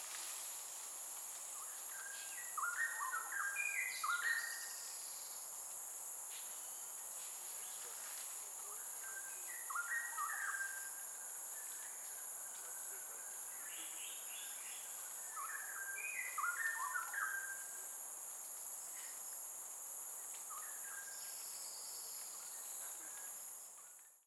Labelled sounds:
Violet Cuckoo (Chrysococcyx xanthorhynchus)
- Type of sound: song